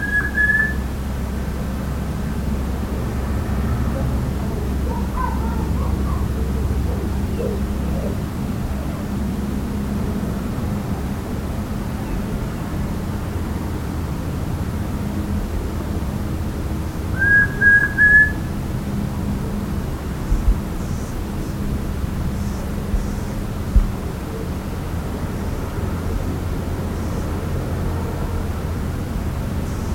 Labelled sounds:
Rufous-faced Antpitta (Grallaria erythrotis)
- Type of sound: song